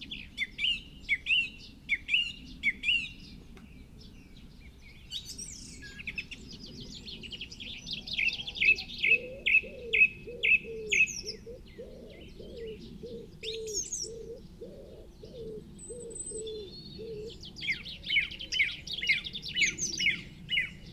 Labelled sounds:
Song Thrush (Turdus philomelos)
- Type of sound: song